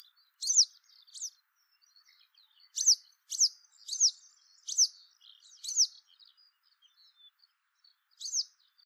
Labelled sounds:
Western Yellow Wagtail (Motacilla flava)
- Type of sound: alarm call, call
- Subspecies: flava
- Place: Dahme-Spreewald (near Heidesee), Brandenburg, Germany
- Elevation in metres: 40
- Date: 2022-07-15 06:54